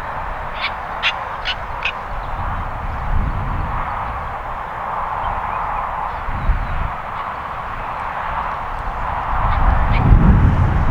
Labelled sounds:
Northern Black Korhaan (Afrotis afraoides)